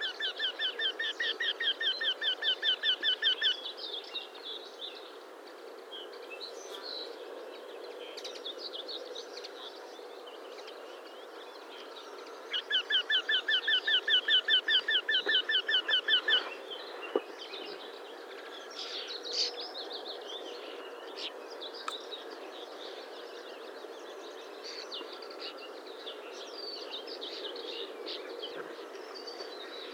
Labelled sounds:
Eurasian Wryneck (Jynx torquilla)
- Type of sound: song